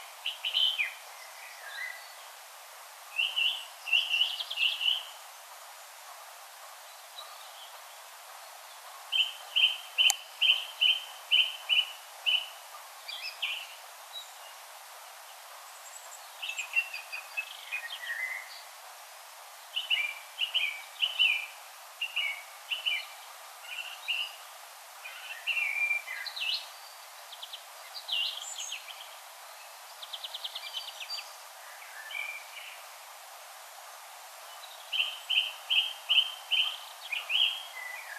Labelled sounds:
Song Thrush (Turdus philomelos)
- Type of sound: song